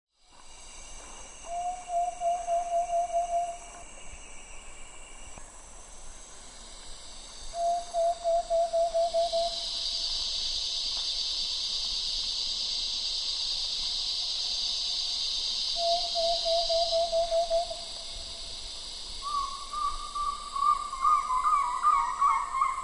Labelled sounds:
Yellow-spotted Barbet (Buccanodon duchaillui)
- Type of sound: song
- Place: Ankasa NR, Ghana
- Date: 2022-03-25 10:00